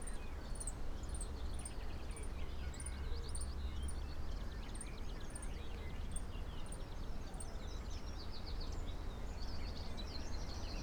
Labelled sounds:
Common Chiffchaff (Phylloscopus collybita)